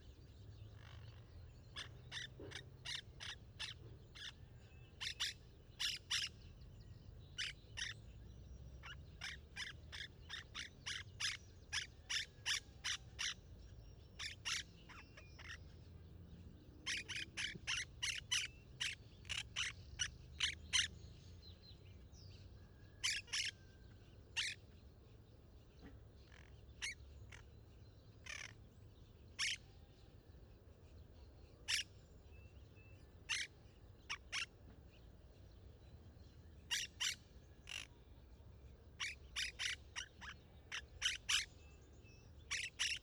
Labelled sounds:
Monk Parakeet (Myiopsitta monachus)
- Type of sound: call